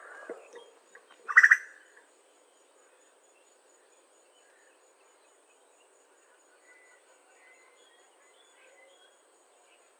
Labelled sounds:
Asian Koel (Eudynamys scolopaceus)
- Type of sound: call
- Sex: female
- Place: Mai Po NR, New Territories, Hong Kong, China
- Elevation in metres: 5
- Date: 2018-03-01 17:00
- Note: Normalised, 8dB NR, 24dB HP 500Hz